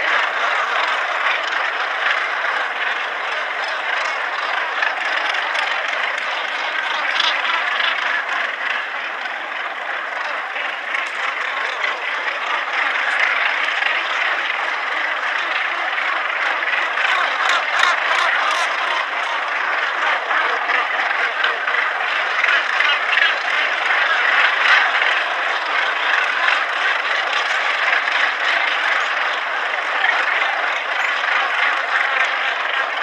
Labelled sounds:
Northern Gannet (Morus bassanus)
- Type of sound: call